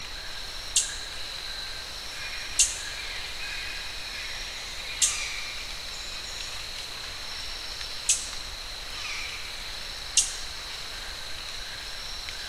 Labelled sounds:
Orange-billed Sparrow (Arremon aurantiirostris)